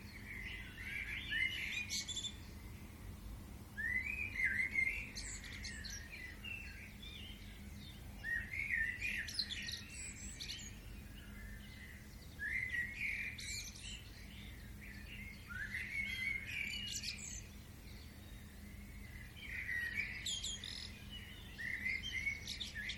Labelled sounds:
Common Blackbird (Turdus merula)
- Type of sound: song